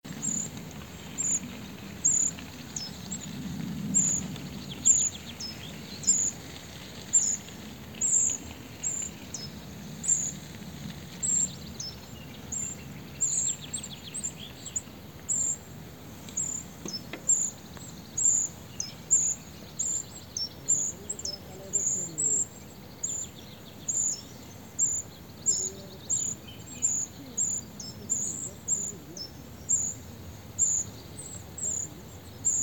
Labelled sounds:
Short-toed Treecreeper (Certhia brachydactyla)
- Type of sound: call
- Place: Cuenca Alta del Manzanares (near Colmenar Viejo), Madrid, Comunidad de Madrid, Spain
- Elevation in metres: 850
- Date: 2020-06-14 12:55